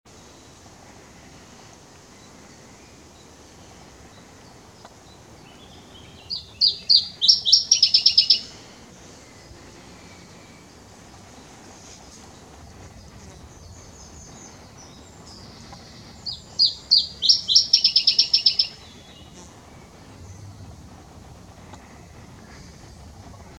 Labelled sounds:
Iberian Chiffchaff (Phylloscopus ibericus)
- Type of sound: song
- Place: Kelsall, Cheshire West and Chester, England, United Kingdom
- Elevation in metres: 120
- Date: 2017-06-01 13:30
- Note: Converted to mp3 from a video recording made using a Nikon CoolPix P900